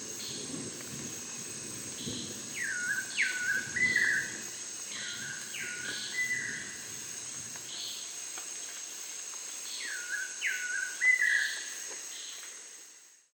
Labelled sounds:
Western Bearded Greenbul (Criniger barbatus)
- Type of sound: song